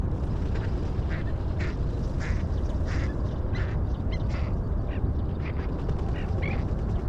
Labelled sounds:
Northern Shoveler (Spatula clypeata)
- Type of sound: alarm call, flight call
- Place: Nabor Carillo, Estado de México, Mexico
- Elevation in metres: 2200
- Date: 2016-03-23 08:30
- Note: wildtronics, take off the water